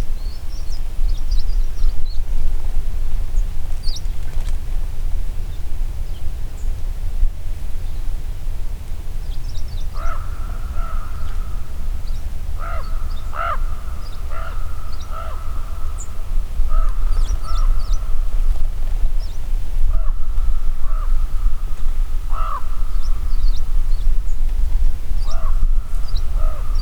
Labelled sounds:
American Tree Sparrow (Spizelloides arborea)
- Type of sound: call